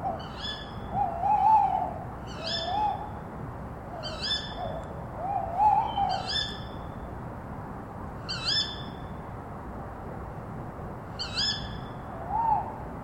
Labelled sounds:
Tawny Owl (Strix aluco)